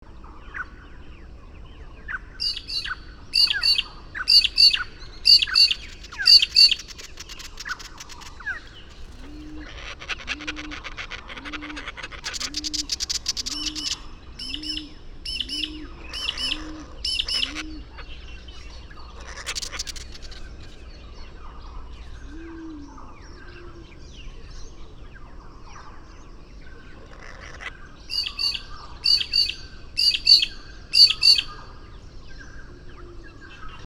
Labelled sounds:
Magpie-lark (Grallina cyanoleuca)
- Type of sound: song
- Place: Yorkeys Knob, Queensland, Australia
- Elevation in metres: 10
- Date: 2011-11-12 05:00